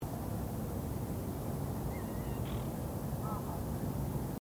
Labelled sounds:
Baillon's Crake (Zapornia pusilla)
- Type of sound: call, flight call, nocturnal flight call, song
- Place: Driel, Overbetuwe, Gelderland, Netherlands
- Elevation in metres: 10
- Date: 2020-05-19 01:15